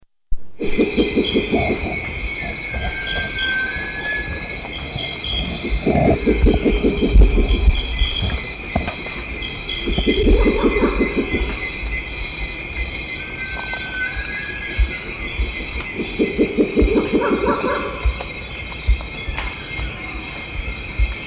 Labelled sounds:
Spectacled Owl (Pulsatrix perspicillata)
- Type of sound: call, song
- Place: Manu Wildlife Centre, Madre de Dios, Peru
- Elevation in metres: 320
- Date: 2002-12-14
- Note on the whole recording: Song and interactive calls between a pair